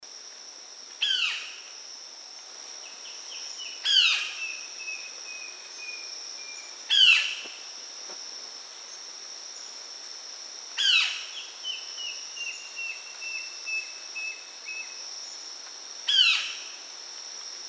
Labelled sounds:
White-bellied Woodpecker (Dryocopus javensis)
- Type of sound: call
- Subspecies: pectoralis
- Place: Trail to plateau, Samar National Park HQ, Eastern Visayas, Philippines
- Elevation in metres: 260
- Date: 2020-02-23 11:29
- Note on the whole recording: Probably female